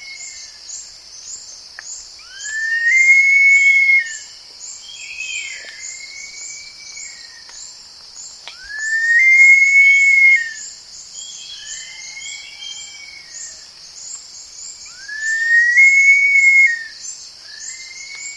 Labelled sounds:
Green-backed Kingfisher (Actenoides monachus)
- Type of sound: song